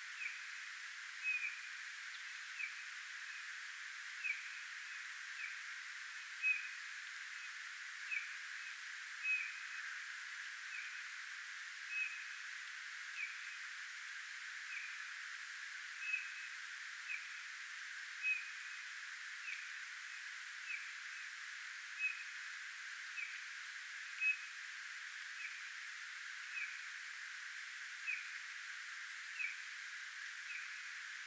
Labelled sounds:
Eurasian Bullfinch (Pyrrhula pyrrhula)
- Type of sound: call